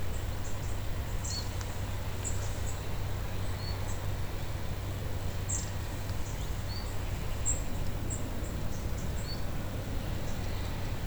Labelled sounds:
Common Chiffchaff (Phylloscopus collybita)
- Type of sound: call
- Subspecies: tristis
- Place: Viadana, Province of Mantua, Lombardy, Italy
- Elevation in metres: 20
- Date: 2021-10-19 10:43